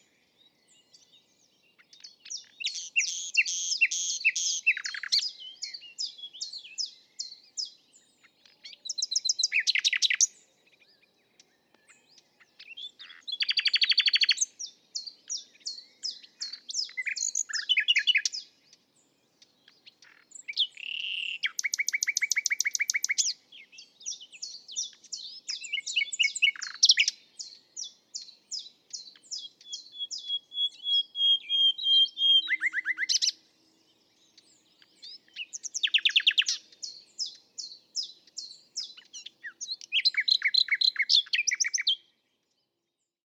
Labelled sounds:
Common Nightingale (Luscinia megarhynchos)
- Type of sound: song